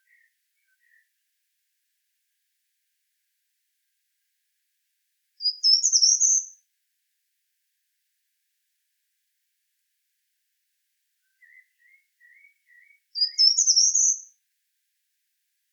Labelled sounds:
Short-toed Treecreeper (Certhia brachydactyla)
- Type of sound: song